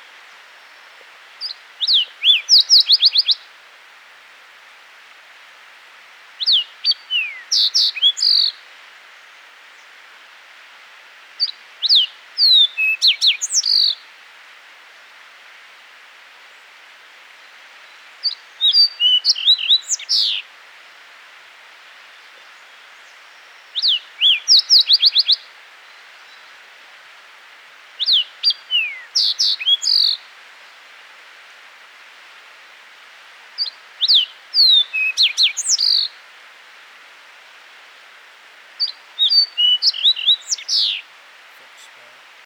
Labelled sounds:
Slate-colored Fox Sparrow (Passerella schistacea)
- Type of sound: song